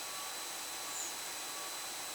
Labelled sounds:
Redwing (Turdus iliacus)
- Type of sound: nocturnal flight call
- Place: Hov, Uppsala, Uppsala län, Sweden
- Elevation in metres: 30
- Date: 2021-09-20 03:44